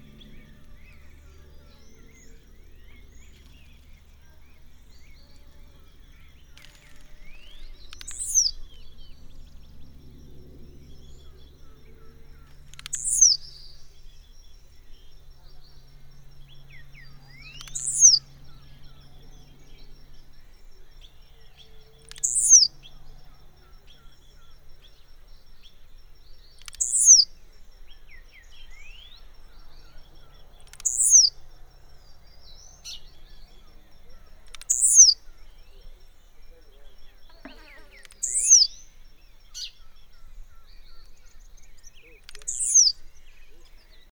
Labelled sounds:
Blue-black Grassquit (Volatinia jacarina)
- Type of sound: song